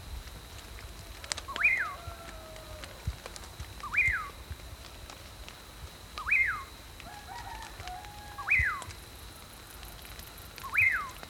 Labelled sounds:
Pauraque (Nyctidromus albicollis)
- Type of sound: song